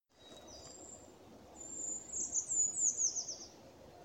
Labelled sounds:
Eurasian Treecreeper (Certhia familiaris)
- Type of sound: song
- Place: Darda, Općina Darda, Osijek-Baranja County, Croatia
- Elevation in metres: 90
- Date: 2022-02-10 09:30